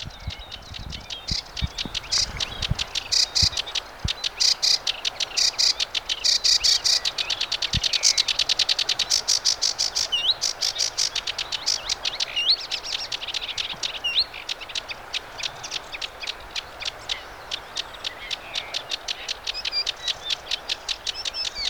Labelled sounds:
Sedge Warbler (Acrocephalus schoenobaenus)
- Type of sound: song